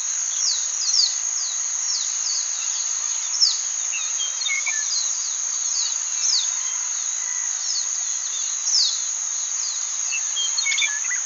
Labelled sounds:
Western Meadowlark (Sturnella neglecta)